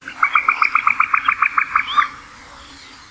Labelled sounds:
Common Cuckoo (Cuculus canorus)
- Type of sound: call
- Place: Tohmajärvi, Värtsilä, North Karelia, Finland
- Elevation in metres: 70
- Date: 2012-06-16 07:00